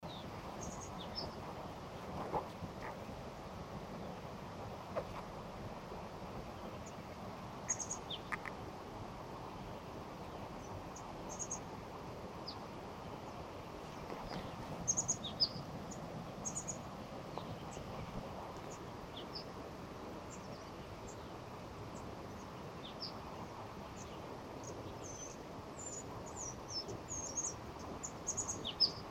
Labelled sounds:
Himalayan Black-lored Tit (Machlolophus xanthogenys)
- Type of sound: call, song
- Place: Chaafi, Nainital, Uttarakhand, India
- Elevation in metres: 1300
- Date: 2017-11-25 08:40